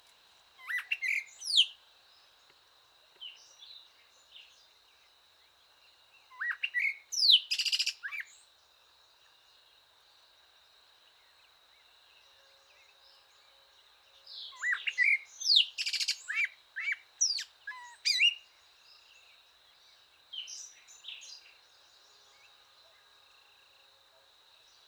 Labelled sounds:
Blue Mockingbird (Melanotis caerulescens)
- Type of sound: imitation, song
- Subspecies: caerulescens
- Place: MEX OAX MONTE ALBAN, Mexico
- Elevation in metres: 1800
- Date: 2022-07-05 08:13